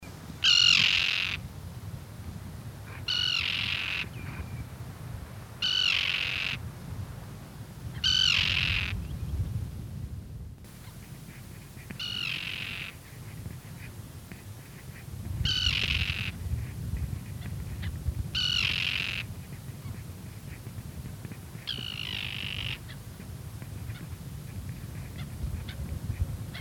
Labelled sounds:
Arctic Tern (Sterna paradisaea)
- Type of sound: call
- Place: Oulu, Finland
- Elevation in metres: 0
- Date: 1982-06-27
- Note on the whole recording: Ref. tape A 209-222